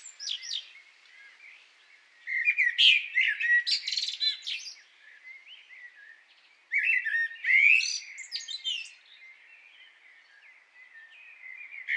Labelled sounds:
Common Blackbird (Turdus merula)
- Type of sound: song